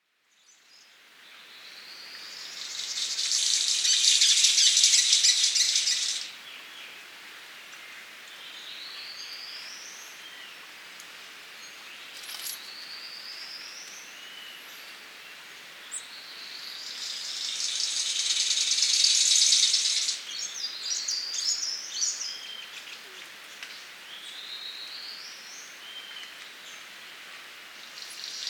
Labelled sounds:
King of Saxony Bird-of-paradise (Pteridophora alberti)
- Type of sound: song
- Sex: male
- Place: near Kumul Lodge, Enga province, Papua New Guinea
- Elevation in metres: 2400
- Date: 2012-07-24 09:00